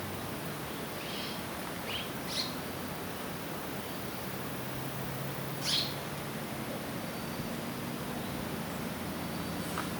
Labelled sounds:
Striated Swallow (Cecropis striolata)
- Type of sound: flight call
- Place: Taiwan, Nantou County, Taiwan Province
- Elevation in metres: 1200
- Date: 2020-01-03 08:51